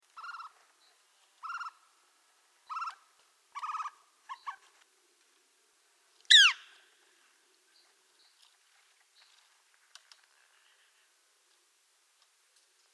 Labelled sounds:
Northern Flicker (Colaptes auratus)
- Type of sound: call
- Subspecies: collaris
- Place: Silver Creek, Cave Creek Canyon, Cochise County, Arizona, United States
- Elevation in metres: 1500
- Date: 2020-11-22 08:38